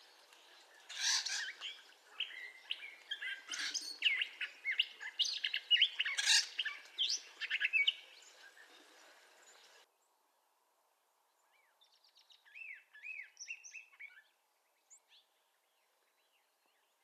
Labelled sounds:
Curve-billed Thrasher (Toxostoma curvirostre)
- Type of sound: song